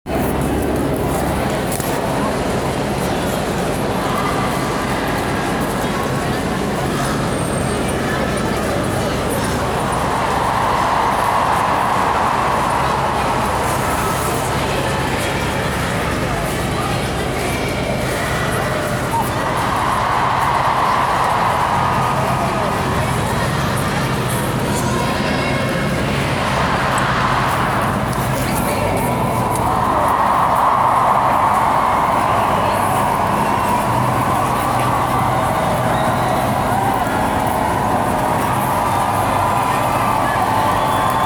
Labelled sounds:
Silver Gull (Chroicocephalus novaehollandiae)
- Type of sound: call
- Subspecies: novaehollandiae
- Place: Sydney, Council of the City of Sydney, New South Wales, Australia
- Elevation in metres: 30
- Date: 2019-03-15 12:47
- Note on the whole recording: Recorded during a climate strike rally then march